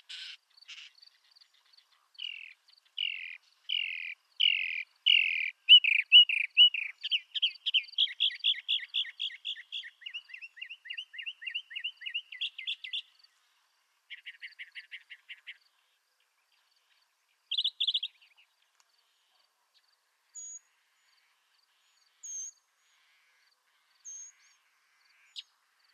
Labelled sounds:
Northern Mockingbird (Mimus polyglottos)
- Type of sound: song